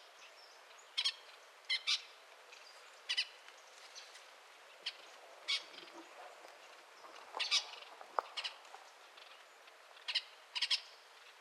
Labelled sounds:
Hooded Oriole (Icterus cucullatus)
- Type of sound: call